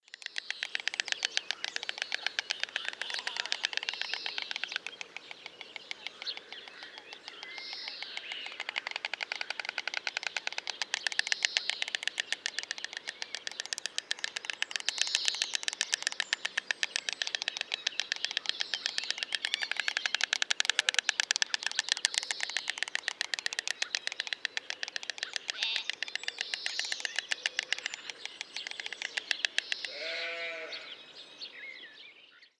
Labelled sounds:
White Stork (Ciconia ciconia)
- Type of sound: bill clapping
- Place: Zwolle, Zwolle, Overijssel, Netherlands
- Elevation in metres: 0
- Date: 2016-06-18 07:30